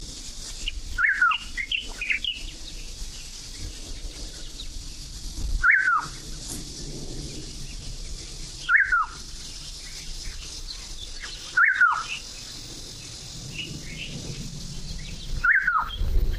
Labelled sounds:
Black-necklaced Scimitar Babbler (Erythrogenys erythrocnemis)
- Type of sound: call
- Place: Huben, Taiwan
- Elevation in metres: 120
- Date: 2010-06-08